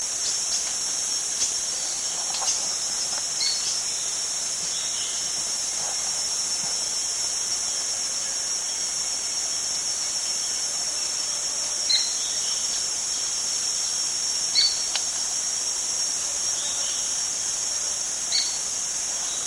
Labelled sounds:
Rufous Piculet (Sasia abnormis)
- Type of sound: call
- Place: Sabah, Malaysia
- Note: Previously published on AVoCet as AV5591. Certainty: 100%. ID determined by: not specifically indicated; recordist normally sees birds recorded and indicates if any question; matches XC 22612. GPS: very rough estimate from Google Earth